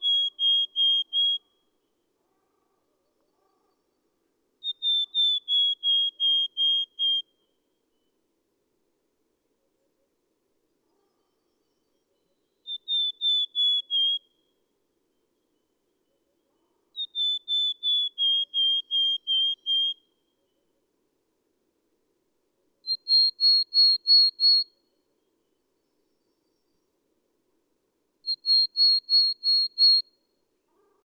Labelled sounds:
Willow Tit (Poecile montanus)
- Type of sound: song